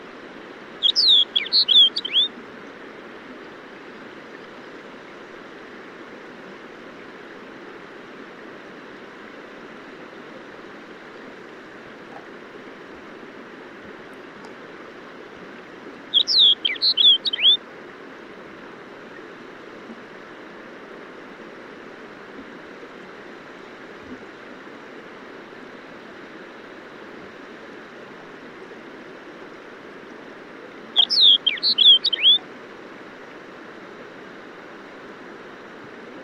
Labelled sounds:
Snow Bunting (Plectrophenax nivalis)
- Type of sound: song
- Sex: male
- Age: adult
- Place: Zackenberg Research Station, Greenland, Denmark
- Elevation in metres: 30
- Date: 2018-07-06 14:30
- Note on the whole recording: Song given perched on a rock